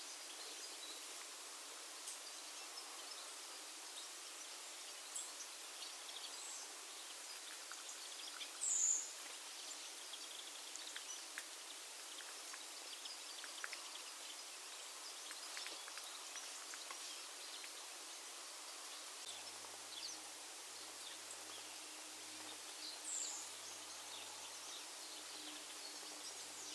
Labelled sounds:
Redwing (Turdus iliacus)
- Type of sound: call